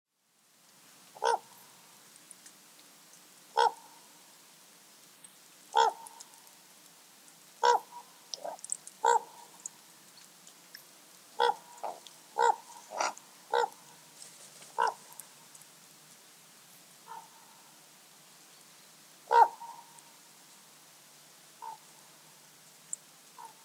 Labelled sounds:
Northern Raven (Corvus corax)
- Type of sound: call
- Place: Lümanda vald, Saaremaa, Estonia
- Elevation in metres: 0
- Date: 2017-08-23 11:13
- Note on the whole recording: To call types. Part of same recording session as XC396140 Recorded from webcam Beaver (Kobras), Lümanda vald, Saaremaa, Estonia